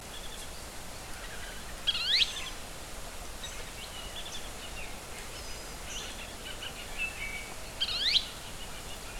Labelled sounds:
Thick-billed Kingbird (Tyrannus crassirostris)
- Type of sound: call
- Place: Playa de Oro Road, Colima, Mexico
- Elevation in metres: 0
- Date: 2002-03-28 11:00
- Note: ID certainty 100%. (Archiv. tape 143 side B track 2 seq. A)